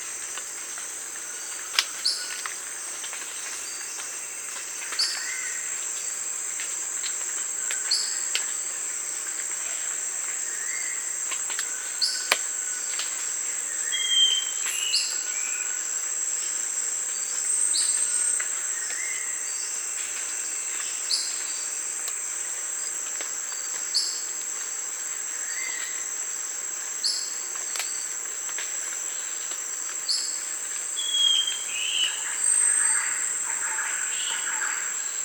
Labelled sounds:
Black-spotted Bare-eye (Phlegopsis nigromaculata)